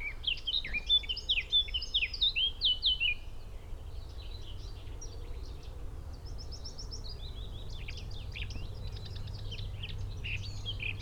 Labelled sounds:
Eurasian Blackcap (Sylvia atricapilla)
- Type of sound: song